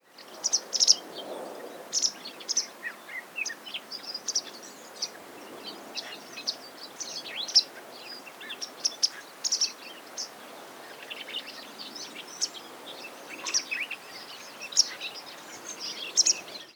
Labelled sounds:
White Wagtail (Motacilla alba)
- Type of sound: flight call
- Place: Luz de Tavira, Tavira, Faro, Portugal
- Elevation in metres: 0
- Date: 2020-01-15 12:06